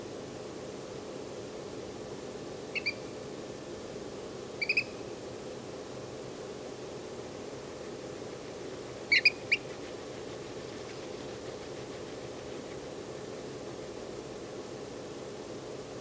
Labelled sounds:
Eurasian Oystercatcher (Haematopus ostralegus)
- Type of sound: call, flight call, nocturnal flight call
- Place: Great Britain (near Scopwick), Lincolnshire, England, United Kingdom
- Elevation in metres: 20
- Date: 2022-08-01 02:25
- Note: Recorder runs all night in garden in rural Lincolnshire. Identity changed following discussion on international WhatsApp group